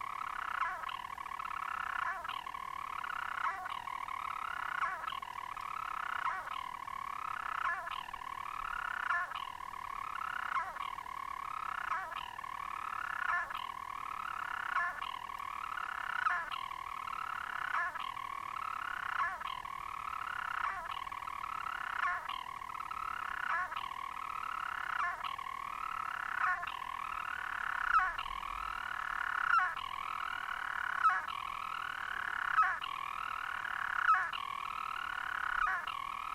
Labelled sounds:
European Storm Petrel (Hydrobates pelagicus)
- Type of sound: song